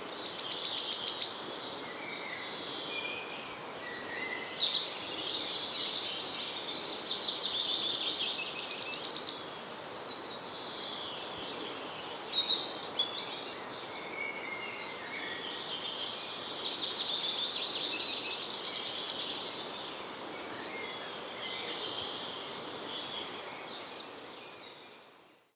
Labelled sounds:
Wood Warbler (Phylloscopus sibilatrix)
- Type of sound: song